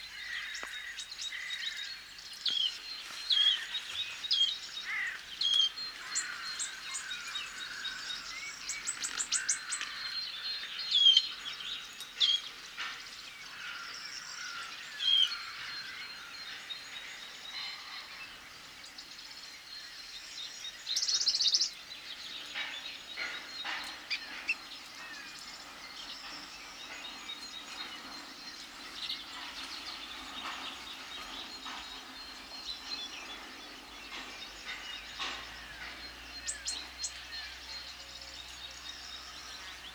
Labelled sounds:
Wood Warbler (Phylloscopus sibilatrix)
- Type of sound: alarm call, call
- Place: Rogliano, Haute-Corse, Corse, France
- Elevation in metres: 0
- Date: 2023-05-03 09:00